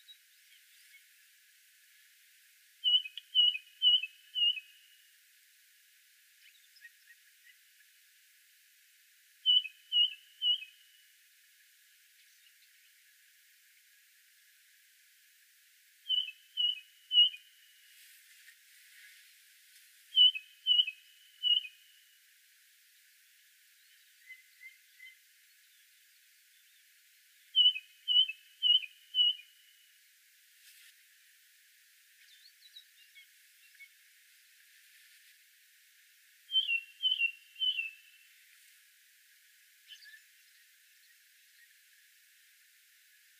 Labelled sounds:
Ring Ouzel (Turdus torquatus)
- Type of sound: song